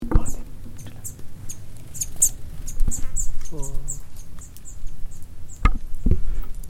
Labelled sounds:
Scrub Tanager (Stilpnia vitriolina)
- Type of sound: call
- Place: Santa Fé de Antioquia, Antioquia, Colombia
- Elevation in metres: 800
- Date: 2017-06-25 08:30
- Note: Same pair as XC435947 just one minute later